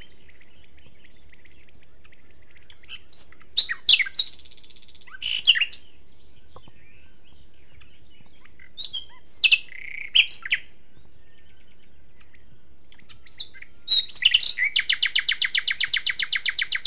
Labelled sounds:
Common Nightingale (Luscinia megarhynchos)